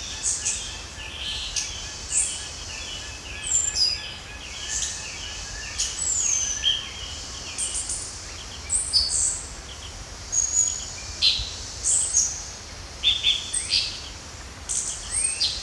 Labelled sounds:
Makira Thrush (Zoothera margaretae)
- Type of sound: song